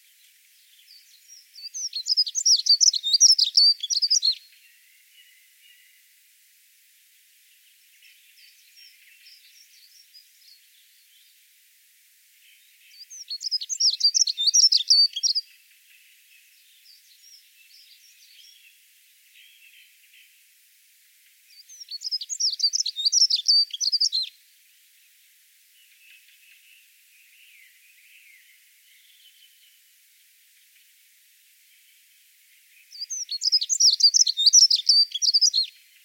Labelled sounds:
Dunnock (Prunella modularis)
- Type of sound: song